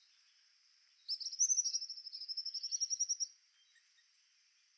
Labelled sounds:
Tropical Kingbird (Tyrannus melancholicus)
- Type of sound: call
- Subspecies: melancholicus
- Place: Mindo (near San Carlos), Cantón San Miguel de Los Bancos, Pichincha, Ecuador
- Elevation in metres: 1500
- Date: 2023-08-07 10:00